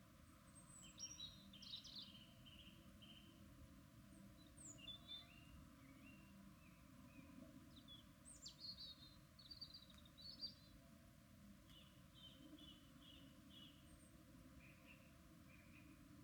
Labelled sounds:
Song Thrush (Turdus philomelos)